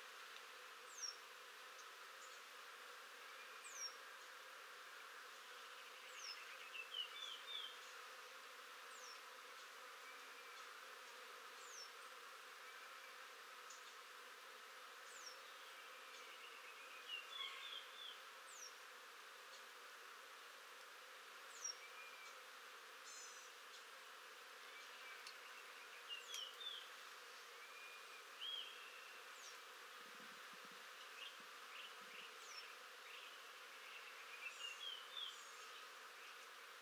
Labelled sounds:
Fan-tailed Warbler (Basileuterus lachrymosus)